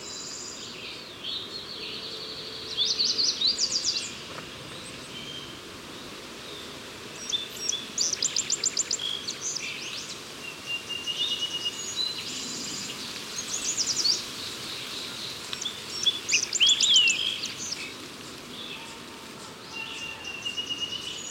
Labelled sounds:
Olive-sided Flycatcher (Contopus cooperi)
- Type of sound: song